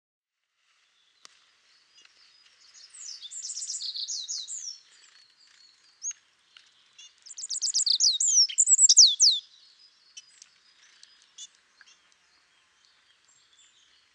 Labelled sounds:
Olive-backed Pipit (Anthus hodgsoni)